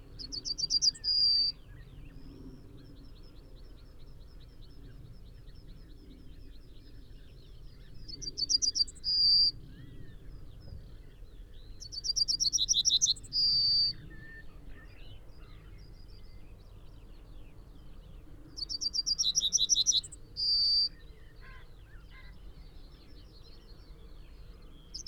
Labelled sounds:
Yellowhammer (Emberiza citrinella)
- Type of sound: song